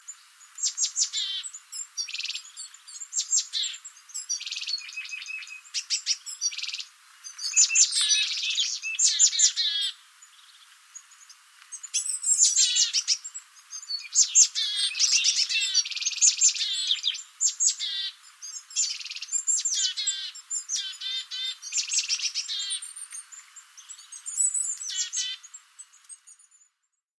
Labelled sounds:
Willow Tit (Poecile montanus)
- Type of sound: call, song
- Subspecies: rhenanus
- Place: Chaux-Neuve, Doubs, Franche-Comté, France
- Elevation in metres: 1400
- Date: 2014-09-05 12:00